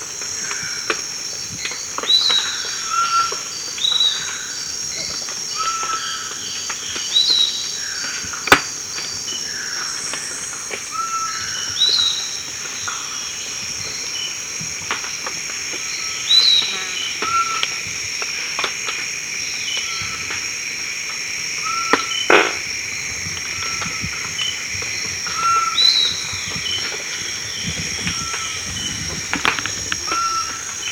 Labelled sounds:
Large-headed Flatbill (Ramphotrigon megacephalum)